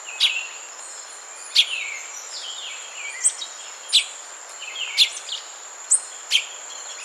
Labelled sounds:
Lemon-rumped Tanager (Ramphocelus icteronotus)
- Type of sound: call
- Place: Playa de Oro, Esmeraldas Province, Ecuador
- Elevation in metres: 160
- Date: 2012-03-24 6:45